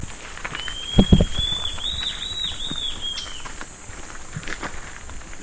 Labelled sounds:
Hairy-crested Antbird (Rhegmatorhina melanosticta)
- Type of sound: song
- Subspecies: brunneiceps
- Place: RN Maycu, East of Río Nangaritza, Via Nuevo Paraiso. Zamora Chinchipe, Ecuador
- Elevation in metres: 1000
- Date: 2020-02-01 18:10